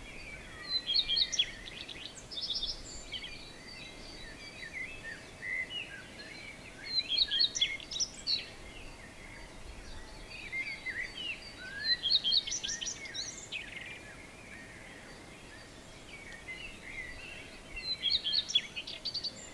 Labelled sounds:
Common Redstart (Phoenicurus phoenicurus)
- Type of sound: song